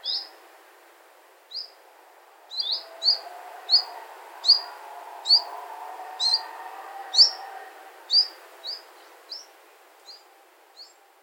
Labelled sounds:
Common Chiffchaff (Phylloscopus collybita)
- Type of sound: call